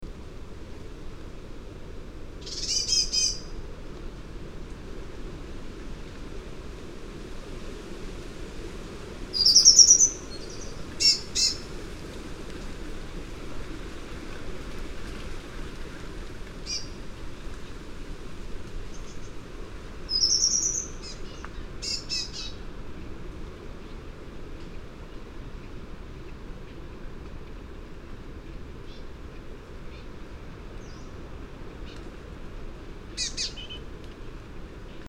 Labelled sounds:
White-bellied Erpornis (Erpornis zantholeuca)
- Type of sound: call
- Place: Măng Cành, Kon Plông, Kon Tum, Vietnam
- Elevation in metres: 1200
- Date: 2017-02-12 08:42